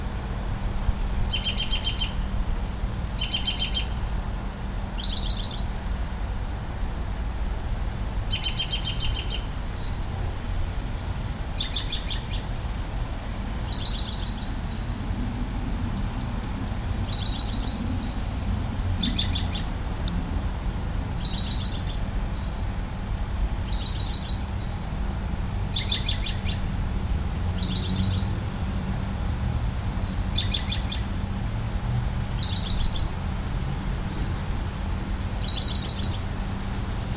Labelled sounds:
American Robin (Turdus migratorius)
- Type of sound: alarm call, call
- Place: Millbury, Worcester, Massachusetts, United States
- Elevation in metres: 130
- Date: 2013-07-01 20:45
- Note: One of 2 or 3 birds in neighbor's tree just as it was getting dark out. Typical calls from the robins this time of night as they settle in to roost for the evening but the 1st I've ever heard the high pitched call this late in the evening. Saw nothing that would trigger the alarm call but it could have been the neighbor's cat